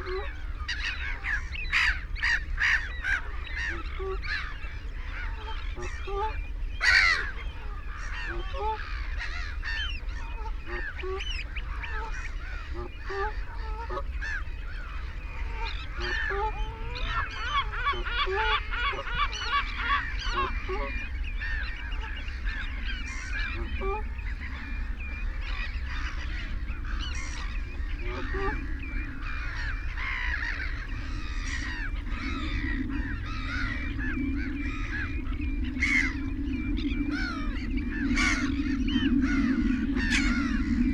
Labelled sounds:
Black-headed Gull (Chroicocephalus ridibundus)
- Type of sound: call